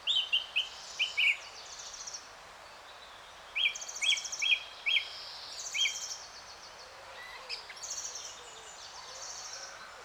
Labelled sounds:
Song Thrush (Turdus philomelos)
- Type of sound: song